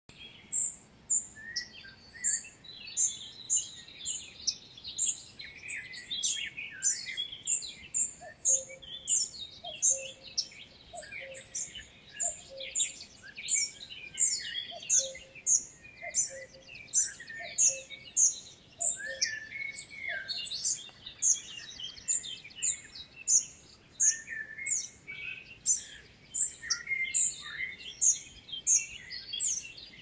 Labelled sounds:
Spotted Flycatcher (Muscicapa striata)
- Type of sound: call, song
- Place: Dahme-Spreewald (near Heidesee), Brandenburg, Germany
- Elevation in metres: 40
- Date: 2018-06-28 04:07